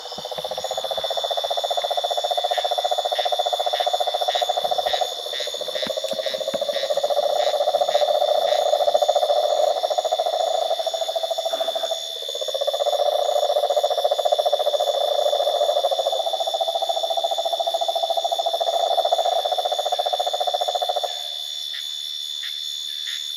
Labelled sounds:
Giant Toad (Rhinella horribilis)
- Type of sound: advertisement call
- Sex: male
- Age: adult
- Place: Chunchintok, Hopelchén Municipality, Campeche, Mexico
- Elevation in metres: 120
- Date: 2017-06-27 21:01